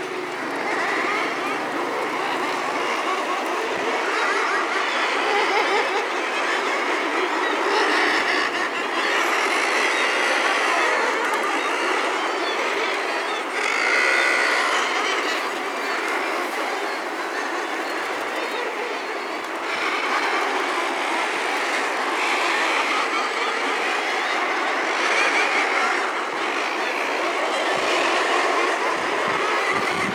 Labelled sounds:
Thick-billed Murre (Uria lomvia)
- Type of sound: call
- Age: adult
- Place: Svalbard, Norway
- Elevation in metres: 0
- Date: 2023-07-17 14:30